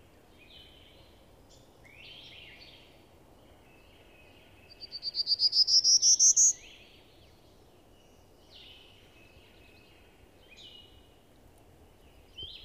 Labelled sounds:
Prairie Warbler (Setophaga discolor)
- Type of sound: song